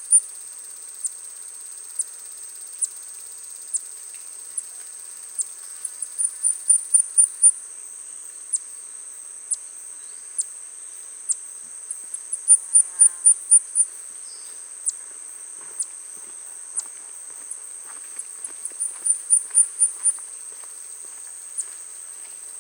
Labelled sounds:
Dotted Tanager (Ixothraupis varia)
- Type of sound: song